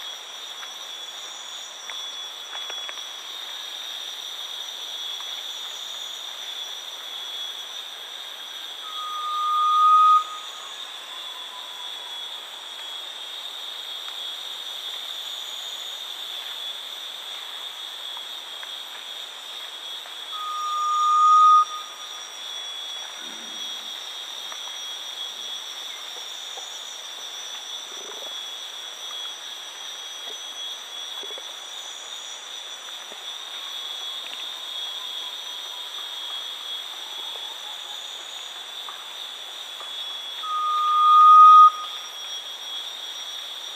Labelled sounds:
Garnet Pitta (Erythropitta granatina)
- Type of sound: song